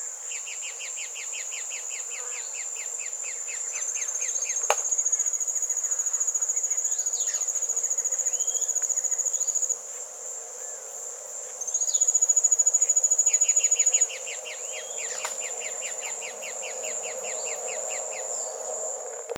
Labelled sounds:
Fuscous Flycatcher (Cnemotriccus fuscatus)
- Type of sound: song